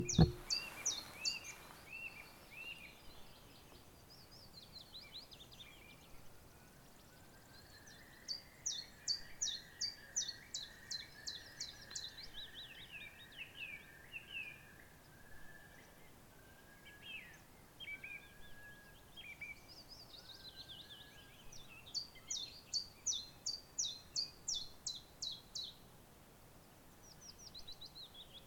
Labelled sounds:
Common Chiffchaff (Phylloscopus collybita)
- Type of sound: song
- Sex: male
- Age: adult
- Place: Kinloch, Isle of Rum, Scotland, United Kingdom
- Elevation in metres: 0
- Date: 2021-05-04 07:39